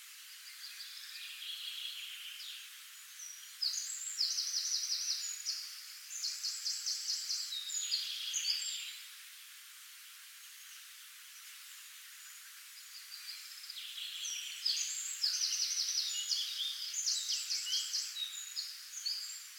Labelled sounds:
Eurasian Wren (Troglodytes troglodytes)
- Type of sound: song